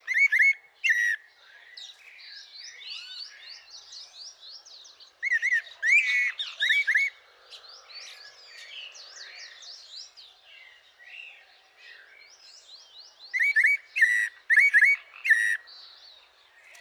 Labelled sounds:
Rufous-backed Thrush (Turdus rufopalliatus)
- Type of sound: song
- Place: Oaxaca, San Augustin Etla, terreno de Golf, Mexico
- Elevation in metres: 1700
- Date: 2021-05-22 08:00
- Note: WILDTRONICS MONO AMPLIFIED TASCAM DR05